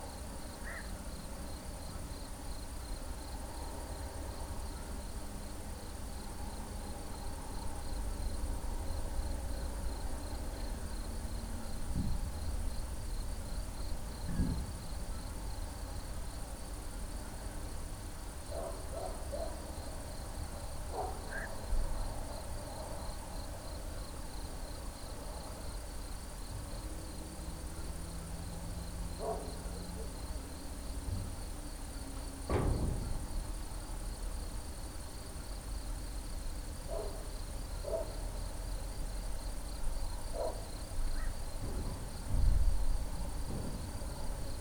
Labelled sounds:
Black-crowned Night Heron (Nycticorax nycticorax)
- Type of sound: nocturnal flight call
- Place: Lasseubetat, Pyrénées-Atlantiques, Nouvelle-Aquitaine, France
- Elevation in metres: 300
- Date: 2021-06-18 23:30